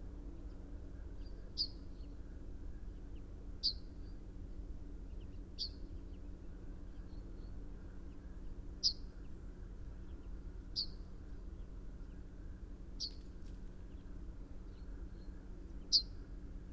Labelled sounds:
Yellowhammer (Emberiza citrinella)
- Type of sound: call